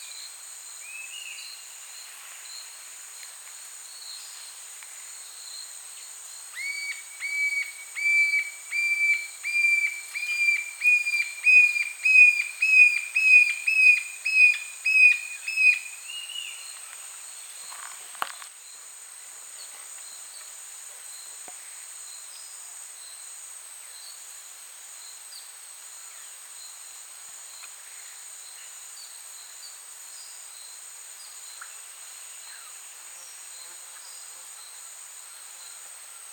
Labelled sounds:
White-chinned Jacamar (Galbula tombacea)
- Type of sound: call
- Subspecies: mentalis
- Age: adult
- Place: Pañacocha (near El Retiro), Shushufindi, Sucumbíos, Ecuador
- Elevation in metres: 220
- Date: 2023-06-27 16:15
- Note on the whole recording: Two sets of distinctive calls from single individual perched in dense forest along lagoon